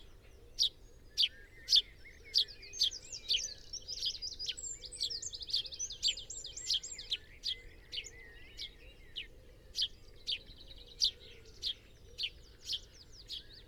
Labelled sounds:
Eurasian Tree Sparrow (Passer montanus)
- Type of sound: call
- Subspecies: montanus
- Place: Ryedale District, (near Helperthorpe), North Yorkshire, England, United Kingdom
- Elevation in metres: 80
- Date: 2019-05-20 05:06